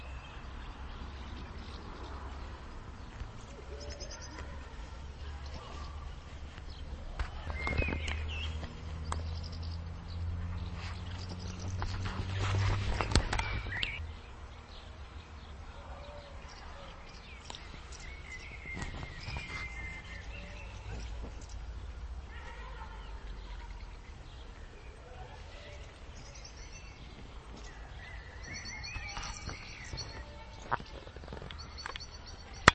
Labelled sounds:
Common House Martin (Delichon urbicum)
- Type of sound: call, flight call, song
- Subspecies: urbicum
- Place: Kowalski Leszek. Usługi transportowe (near Kęty), Powiat oświęcimski, Małopolskie, Poland
- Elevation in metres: 280
- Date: 2021-05-28 19:58